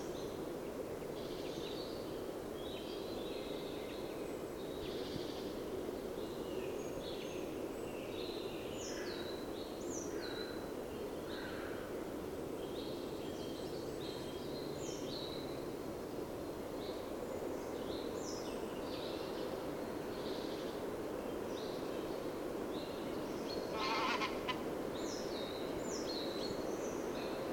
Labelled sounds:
Common Wood Pigeon (Columba palumbus)
- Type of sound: song